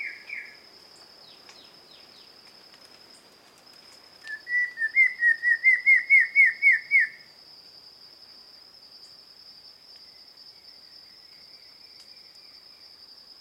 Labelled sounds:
White-browed Antpitta (Hylopezus ochroleucus)
- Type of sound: song